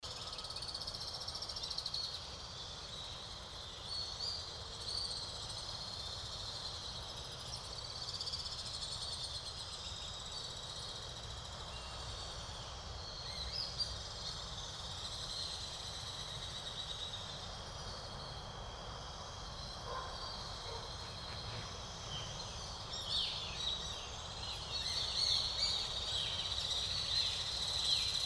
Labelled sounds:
Alpine Swift (Tachymarptis melba)
- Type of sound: call, flight call
- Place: Nororma (near Archidona), Málaga, Andalucía, Spain
- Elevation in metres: 800
- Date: 2018-08-19
- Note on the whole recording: Llamadas de las aves que entran a dormir en una cueva ubicada en un monte con bosque mediterráneo